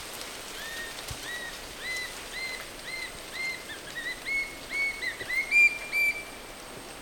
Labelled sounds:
Banded Bay Cuckoo (Cacomantis sonneratii)
- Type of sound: song
- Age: adult
- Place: PORORA, KANNUR, India
- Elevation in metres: 50
- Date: 2023-04-22 18:43
- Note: From a bare tree branch